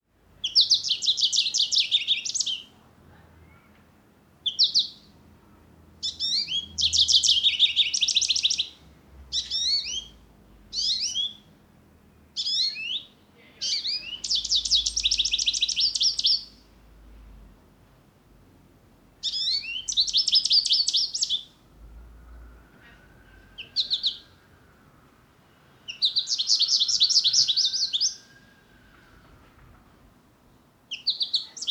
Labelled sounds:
American Goldfinch (Spinus tristis)
- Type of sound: alarm call, song
- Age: adult
- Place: Toronto, Toronto Division, Ontario, Canada
- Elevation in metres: 120
- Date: 2018-05-17 07:00
- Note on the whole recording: Neumann KMR82i and AT2050 mid/side. Tree in backyard